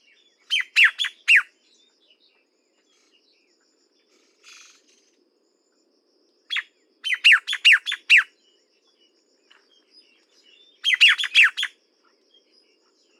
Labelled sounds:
Masked Laughingthrush (Pterorhinus perspicillatus)
- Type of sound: call